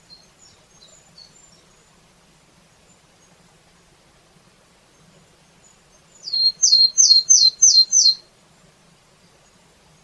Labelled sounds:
Willow Tit (Poecile montanus)
- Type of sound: song